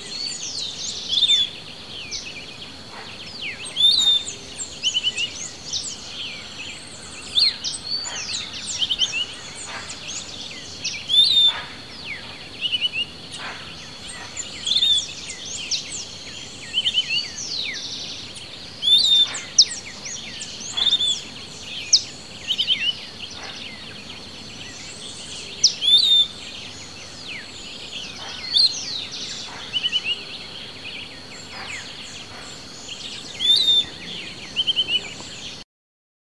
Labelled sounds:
Piratic Flycatcher (Legatus leucophaius)
- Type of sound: song